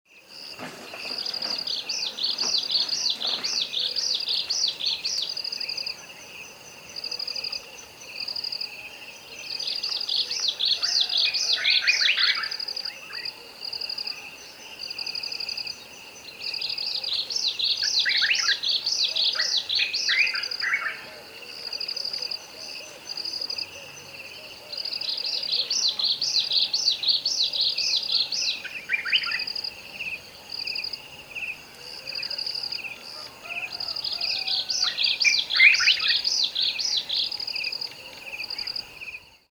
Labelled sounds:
Red-faced Crombec (Sylvietta whytii)
- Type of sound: call
- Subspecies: jacksoni
- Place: Gembe Hills, Kenya
- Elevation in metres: 1600
- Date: 2017-11-28 06:20